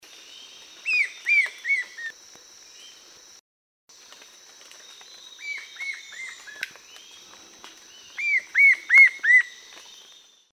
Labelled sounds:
Cream-colored Woodpecker (Celeus flavus)
- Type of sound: song
- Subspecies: flavus
- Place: Brazil Borba, Amazonas, Brazil
- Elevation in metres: 30
- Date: 2004-08-15 06:42